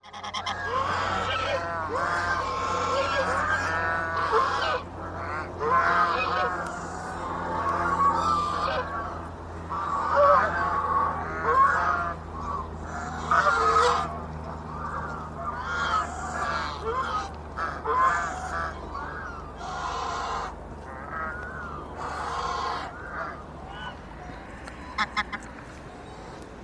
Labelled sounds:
Pink-footed Goose (Anser brachyrhynchus)
- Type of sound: call
- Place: Neckarwiese, Heidelberg, Baden-Württemberg, Germany
- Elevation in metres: 110
- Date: 2023-04-30 11:48